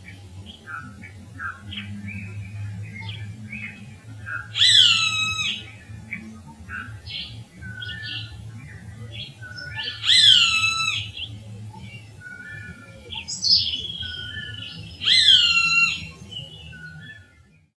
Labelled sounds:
Roadside Hawk (Rupornis magnirostris)
- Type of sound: call